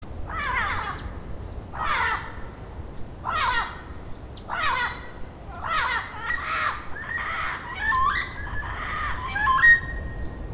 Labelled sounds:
Yellow-naped Amazon (Amazona auropalliata)
- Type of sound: flight call
- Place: Provincia de Guanacaste, Costa Rica
- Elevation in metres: 50
- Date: 2017-01-22 08:30